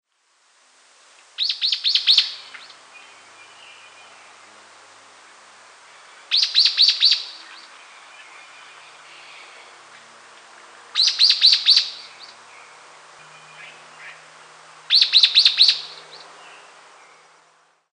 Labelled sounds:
Black-billed Scythebill (Campylorhamphus falcularius)
- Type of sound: song
- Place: PN Iguazu, Misiones, Argentina
- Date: 1992-09-19